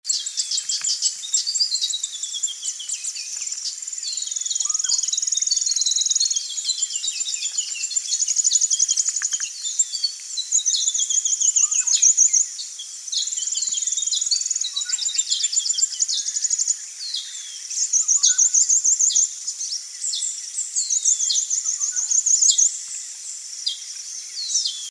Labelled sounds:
Forest Penduline Tit (Anthoscopus flavifrons)
- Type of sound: call
- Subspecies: waldronae
- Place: Nyamibe Forest (South), Ghana
- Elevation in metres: 200
- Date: 2016-04-14